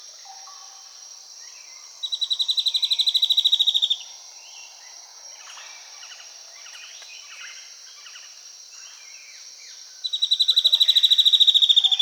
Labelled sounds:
Spot-winged Antbird (Myrmelastes leucostigma)
- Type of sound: song
- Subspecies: subplumbeus
- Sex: male
- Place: Reserva Natural Palmarí, Rio Javarí, AM, Brazil
- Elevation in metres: 80
- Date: 2018-08-23 06:30
- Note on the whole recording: same ind. as XC435900